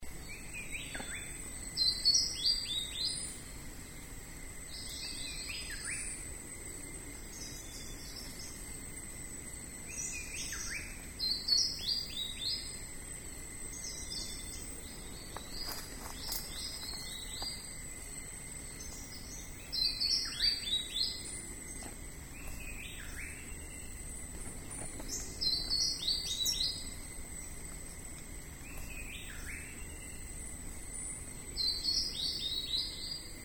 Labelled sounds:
Citrine Canary-flycatcher (Culicicapa helianthea)
- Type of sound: song
- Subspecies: helianthea
- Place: Sulawesi: nr Molino, Lompobattang Mts, Indonesia
- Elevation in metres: 1100
- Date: 2011-08-27 08:00